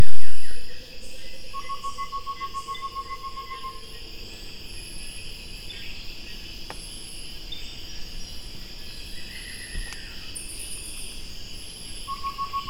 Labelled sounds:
Amazonian Pygmy Owl (Glaucidium hardyi)
- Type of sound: song
- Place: CM2, PE, Peru
- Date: 2007-11-26 04:45
- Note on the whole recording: Habitat: Flood plain/Cocha side vegetation. Weather: ?. Perch height: 10m. Distance to observer: 15m. Id-ed by: Voice. Sex of main vocalizer: ?. Number vocalizing: 1